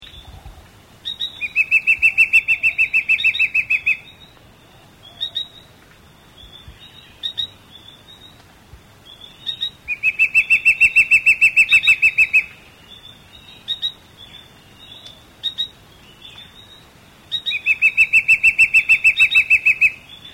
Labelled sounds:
Western Fire-eye (Pyriglena maura)
- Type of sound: song
- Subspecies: hellmayri
- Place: Serranías Beu & Chepete, Pilón Lajas Biosphere R., La Paz, Bolivia
- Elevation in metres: 750
- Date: 1998-09-14 7:48
- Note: After playback. At 1200 - 1300 m